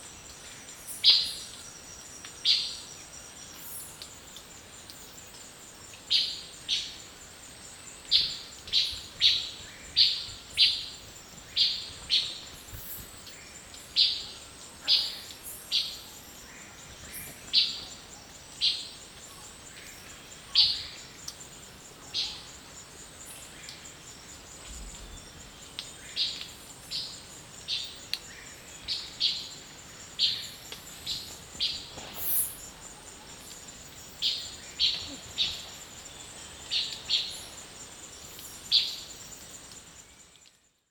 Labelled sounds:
Abbott's Babbler (Malacocincla abbotti)
- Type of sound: call